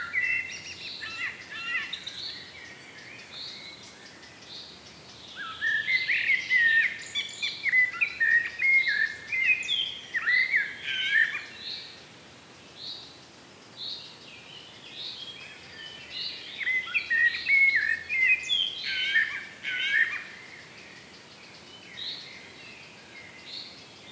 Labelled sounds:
Common Blackbird (Turdus merula)
- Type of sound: song